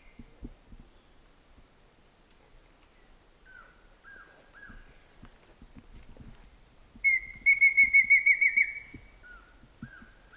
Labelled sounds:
Mayan Antthrush (Formicarius moniliger)
- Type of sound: song